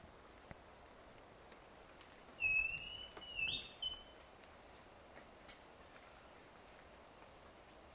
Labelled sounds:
Northern Schiffornis (Schiffornis veraepacis)
- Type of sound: song
- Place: Cockscomb Basin Jaguar Preserve, Dangriga Prov., Belize
- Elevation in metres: 110
- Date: 2010-08-06
- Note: only a single song phrase recorded, although given repeatedly when I was further away